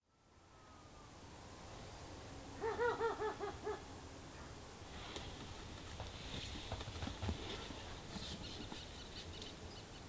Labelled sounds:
Eurasian Eagle-Owl (Bubo bubo)
- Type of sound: alarm call, call
- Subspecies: hispanus
- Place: Casas Novas, Mouriscas, Abrantes, Santarém District, Portugal
- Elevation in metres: 100
- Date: 2013-07-26 05:30
- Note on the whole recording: Habitat: smal village, vineyards and traditional olive groves. Stream with shrub vegetation. Calling from a vineyard. Noise from a nearby highway